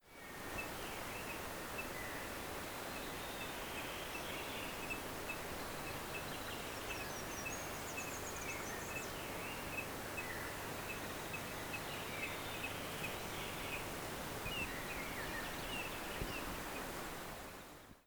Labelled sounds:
Azores Bullfinch (Pyrrhula murina)
- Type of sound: call
- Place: Azores, Portugal
- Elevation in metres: 600
- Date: 2015-07-05 18:00